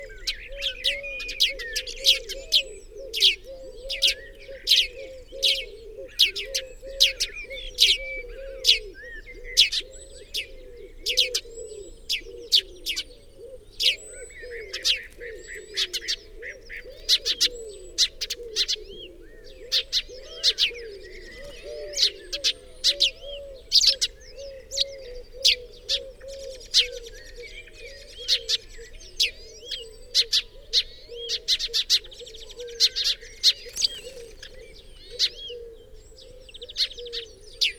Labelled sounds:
Eurasian Tree Sparrow (Passer montanus)
- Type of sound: call, flight call
- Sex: female, male
- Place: Ryedale District (near Helperthorpe), North Yorkshire, England, United Kingdom
- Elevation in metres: 80
- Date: 2013-04-30 05:16